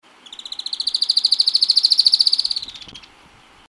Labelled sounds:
Long-tailed Cinclodes (Cinclodes pabsti)
- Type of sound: song
- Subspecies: espinhacensis
- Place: Santana do Riacho, Minas Gerais, Brazil
- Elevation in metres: 1100
- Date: 2016-10-03 09:30